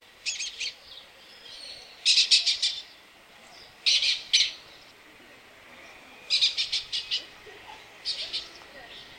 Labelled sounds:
Lesser Kestrel (Falco naumanni)
- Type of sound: call
- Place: Fes, Wilaya de Fes, Fes-Boulemane, Morocco
- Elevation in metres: 400
- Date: 2012-04-26 06:00